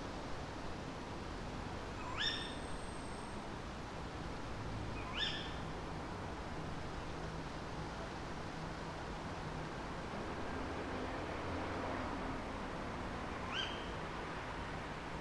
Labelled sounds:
Tawny Owl (Strix aluco)
- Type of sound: call